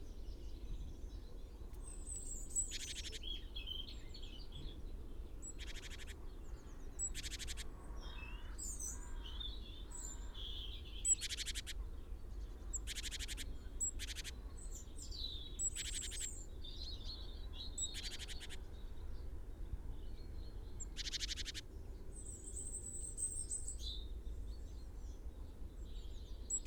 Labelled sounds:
Great Tit (Parus major)
- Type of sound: call
- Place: Ryedale (near West Lutton), North Yorkshire, England, United Kingdom
- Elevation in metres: 100
- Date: 2015-02-09 08:01